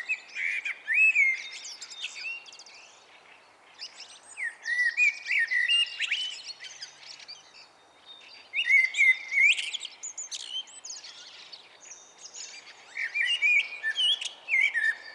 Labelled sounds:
Common Blackbird (Turdus merula)
- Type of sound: song